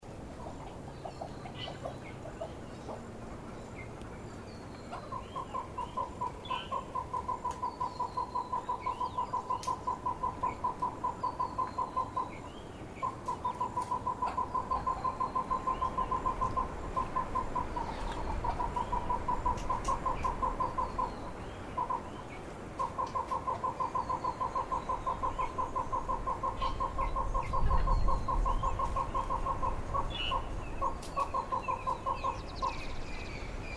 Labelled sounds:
Southern Yellow-billed Hornbill (Tockus leucomelas)
- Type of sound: call
- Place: Hoedspruit, South Africa
- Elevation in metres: 510
- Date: 2008-10-03 06:30